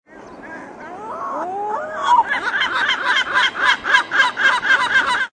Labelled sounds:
Yellow-legged Gull (Larus michahellis)
- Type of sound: song
- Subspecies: atlantis
- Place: Montaña Clara, Lanzarote, Las Palmas, Canary Islands, Spain
- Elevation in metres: 200
- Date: 2020-01-29 07:00